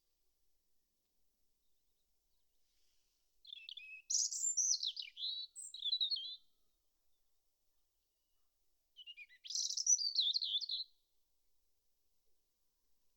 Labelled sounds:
European Robin (Erithacus rubecula)
- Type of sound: song